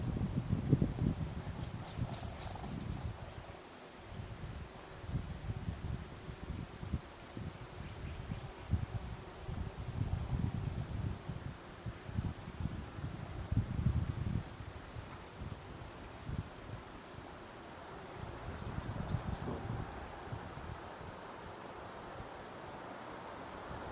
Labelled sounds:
Tit-like Dacnis (Xenodacnis parina)